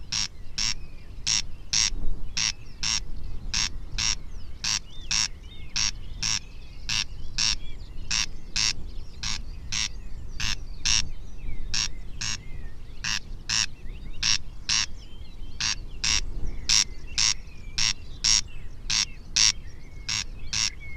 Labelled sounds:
Corn Crake (Crex crex)
- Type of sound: song